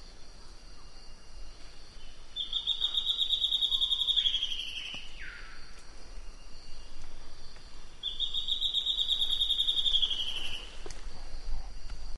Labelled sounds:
Rufous-faced Antbird (Myrmelastes rufifacies)
- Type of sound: song